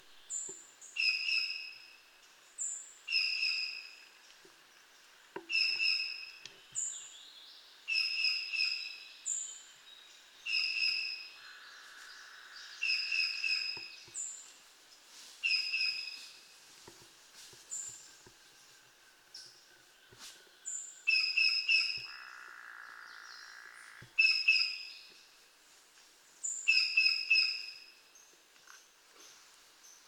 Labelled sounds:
Green Jay (Cyanocorax luxuosus)
- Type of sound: song
- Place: track to peak nr Quetzal camp, El Triunfo, Mexico
- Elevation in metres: 2300
- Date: 2022-03-22 06:00